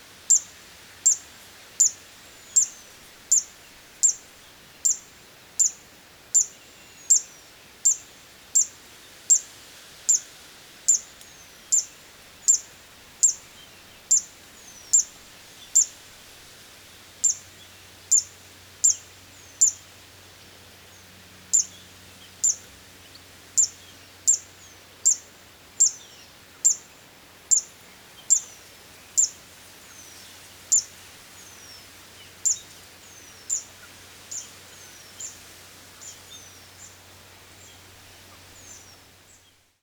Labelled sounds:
Zitting Cisticola (Cisticola juncidis)
- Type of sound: flight call